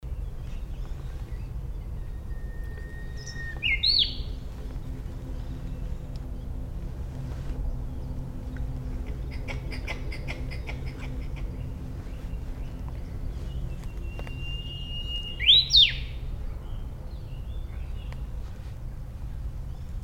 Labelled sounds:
Brown-flanked Bush Warbler (Horornis fortipes)
- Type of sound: song
- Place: 金門斗門登山步道, Taiwan
- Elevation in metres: 40
- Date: 2021-02-22 10:33